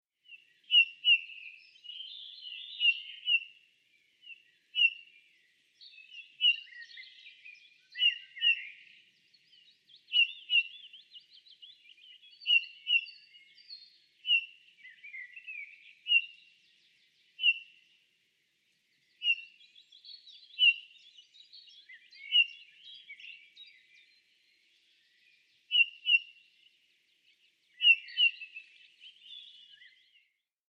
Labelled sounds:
Eurasian Bullfinch (Pyrrhula pyrrhula)